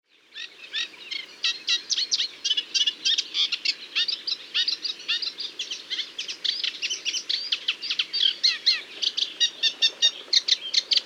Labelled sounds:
Eurasian Reed Warbler (Acrocephalus scirpaceus)
- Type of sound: song
- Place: Fontaine-Française, Côte-d'Or, Bourgogne, France
- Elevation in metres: 220
- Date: 2010-05-02 08:00